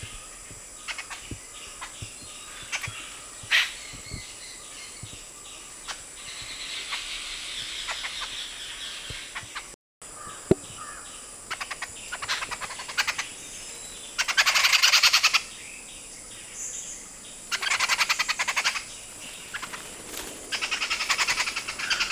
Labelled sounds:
Jungle Babbler (Argya striata)
- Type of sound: call